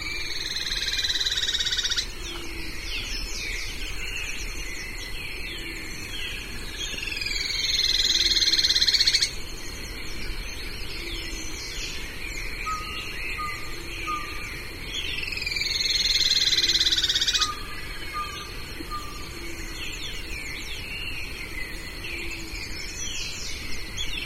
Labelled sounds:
White-throated Spadebill (Platyrinchus mystaceus)
- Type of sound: song